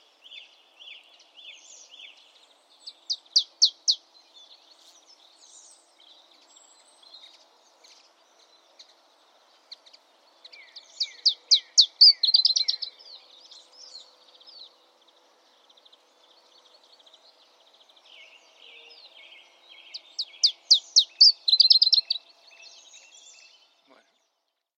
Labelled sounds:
Iberian Chiffchaff (Phylloscopus ibericus)